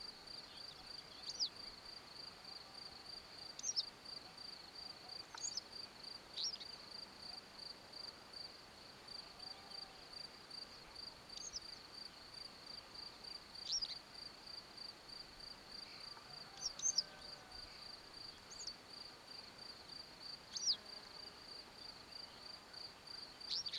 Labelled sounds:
Western Yellow Wagtail (Motacilla flava)
- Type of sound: call